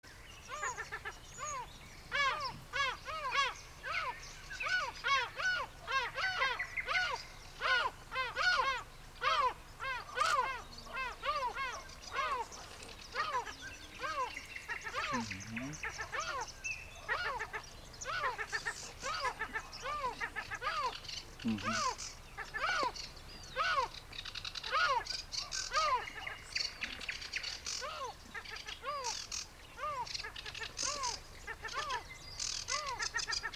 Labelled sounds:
Caspian Gull (Larus cachinnans)
- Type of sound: alarm call, flight call
- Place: Kozlovskiy Rayon, Chuvashia, Russian Federation
- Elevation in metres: 80
- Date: 2019-06-07 08:00